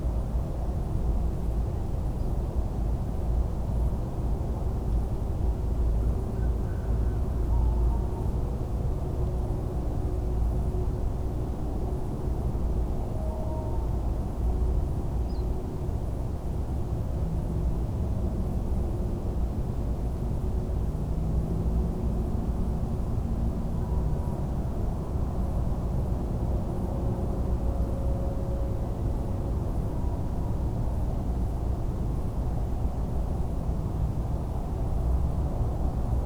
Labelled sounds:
Ortolan Bunting (Emberiza hortulana)
- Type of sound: nocturnal flight call
- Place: Fléron, Liège, Wallonie, Belgium
- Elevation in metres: 200
- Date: 2023-09-15 04:24